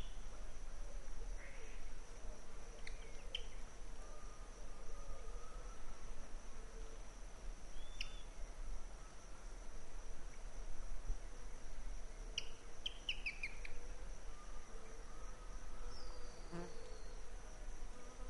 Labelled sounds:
Pearly-vented Tody-Tyrant (Hemitriccus margaritaceiventer)
- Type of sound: song